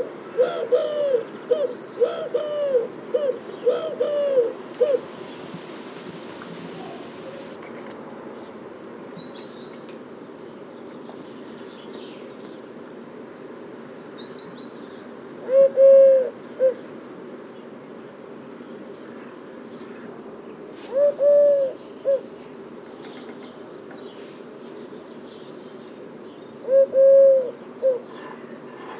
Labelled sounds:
Eurasian Collared Dove (Streptopelia decaocto)